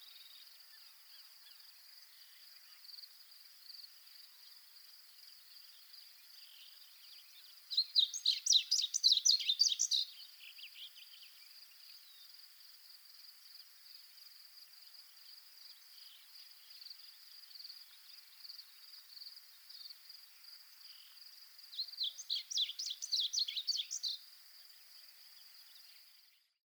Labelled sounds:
Varied Bunting (Passerina versicolor)
- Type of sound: song